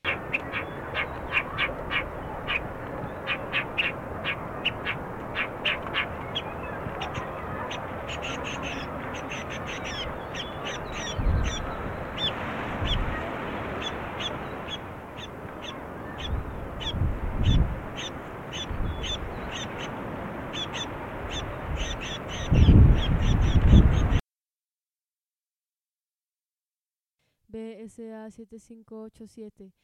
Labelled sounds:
Apolinar's Wren (Cistothorus apolinari)
- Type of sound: call
- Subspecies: apolinari
- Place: Humedal de Tibanica, Bosa, Bogotá D.C., Colombia
- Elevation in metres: 2546
- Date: 2000-06-01